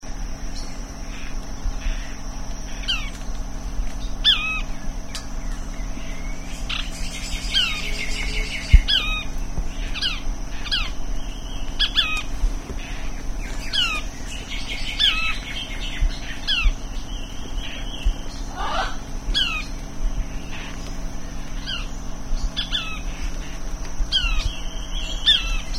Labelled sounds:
White-lored Spinetail (Synallaxis albilora)
- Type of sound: call?
- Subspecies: simoni
- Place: Pousada Kuryala, MT, Brazil
- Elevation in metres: 190
- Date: 2008-12-01 07:15
- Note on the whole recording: after playback, in a small stand of bamboo beside the lodge. Taxon sometimes treated as a full species, the Araguaia Spinetail